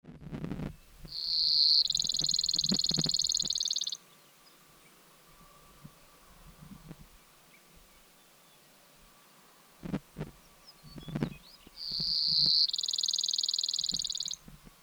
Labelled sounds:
Brewer's Sparrow (Spizella breweri)
- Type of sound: song
- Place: Tilley grazing reserve, Alberta, Canada
- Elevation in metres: 750
- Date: 2018-06-03 07:00